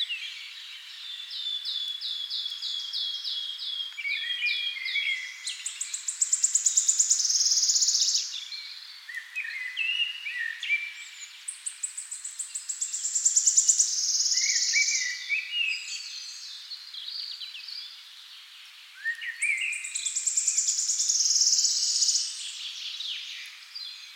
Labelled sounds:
Wood Warbler (Phylloscopus sibilatrix)
- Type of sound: song